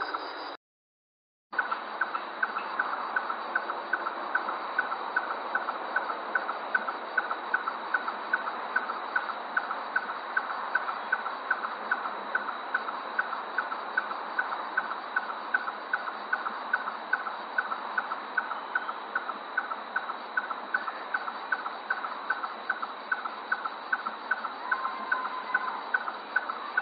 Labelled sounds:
Red-necked Nightjar (Caprimulgus ruficollis)
- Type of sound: song